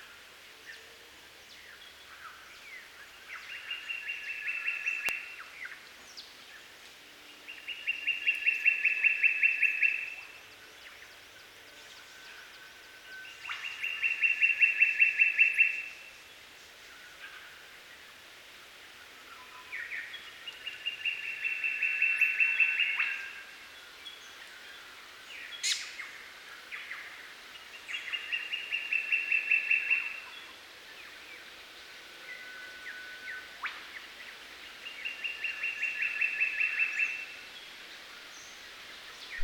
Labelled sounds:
White-throated Treecreeper (Cormobates leucophaea)
- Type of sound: call